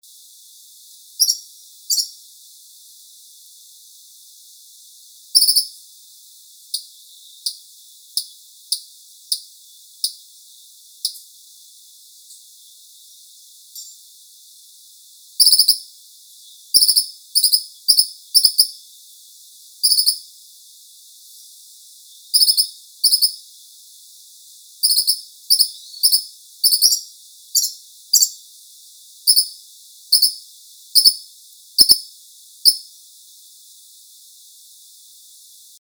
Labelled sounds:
Common Tody-Flycatcher (Todirostrum cinereum)
- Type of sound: call, song
- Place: Finca San Jorge, Morelia/Caquetá, Colombia
- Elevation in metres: 240
- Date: 2020-05-09 16:00